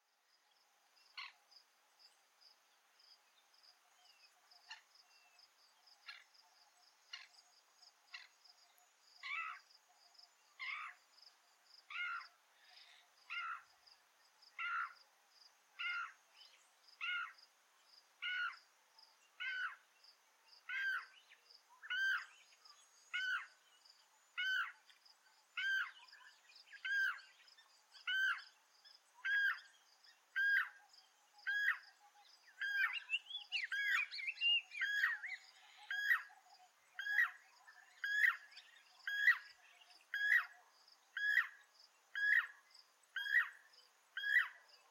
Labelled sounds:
Levaillant's Cuckoo (Clamator levaillantii)
- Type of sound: song
- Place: Diembéring, Oussouye, Casamance, Senegal
- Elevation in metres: 5
- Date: 2016-10-15 10:30
- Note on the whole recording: A few short calls, then long series of song